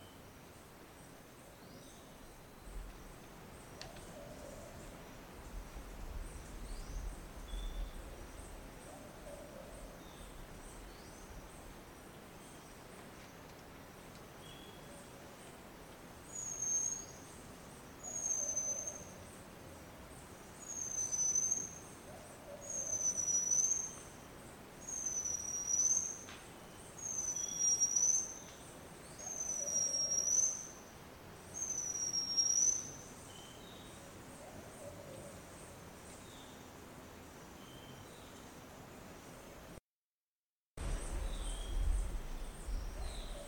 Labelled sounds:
Andean Laniisoma (Laniisoma buckleyi)